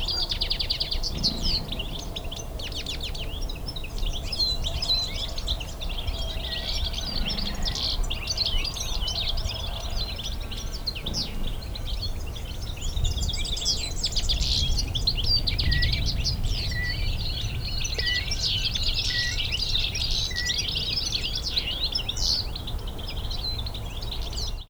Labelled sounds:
European Goldfinch (Carduelis carduelis)